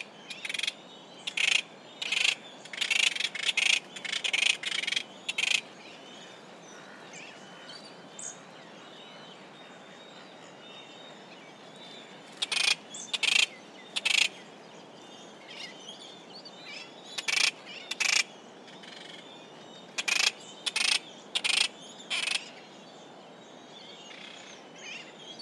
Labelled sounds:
Lesser Noddy (Anous tenuirostris)
- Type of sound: alarm call